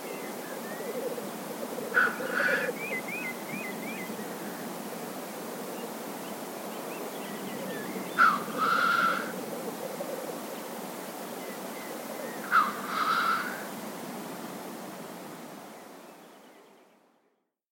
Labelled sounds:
Black Grouse (Lyrurus tetrix)
- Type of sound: song